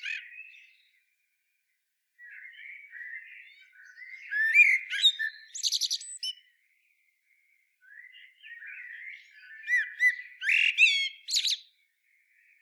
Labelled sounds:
Common Blackbird (Turdus merula)
- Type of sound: song